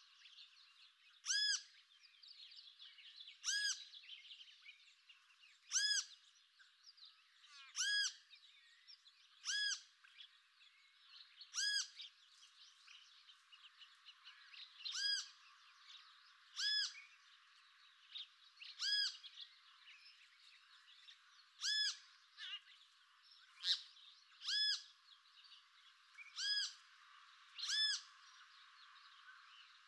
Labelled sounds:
Great Kiskadee (Pitangus sulphuratus)
- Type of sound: call